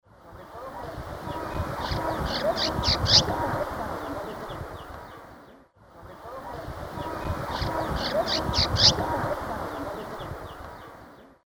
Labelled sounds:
Tumbes Swallow (Tachycineta stolzmanni)
- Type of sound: call
- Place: Piura: N of Sullana, Peru
- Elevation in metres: 100
- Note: Moore et al. 2013: Bird Sounds of Ecuador DVD. Bird at a nesting colony. Looped once